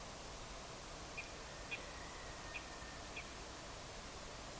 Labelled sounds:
Water Rail (Rallus aquaticus)
- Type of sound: nocturnal flight call
- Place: Arrondissement de Poitiers (near Liniers), Vienne, Nouvelle-Aquitaine, France
- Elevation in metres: 130
- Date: 2022-03-22 02:00